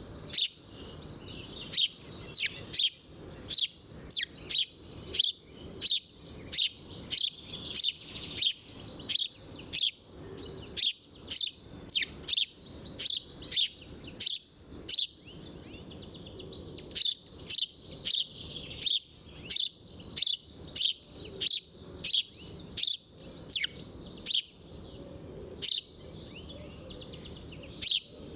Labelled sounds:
House Sparrow (Passer domesticus)